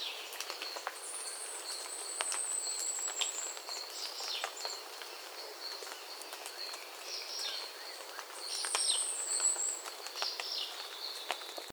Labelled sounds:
Grey-crowned Tetraka (Xanthomixis cinereiceps)
- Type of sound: song